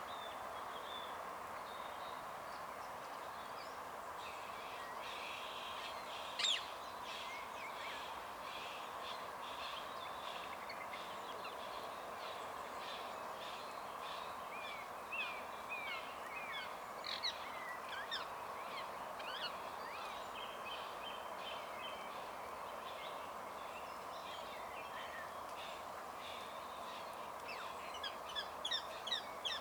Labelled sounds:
Rose-ringed Parakeet (Psittacula krameri)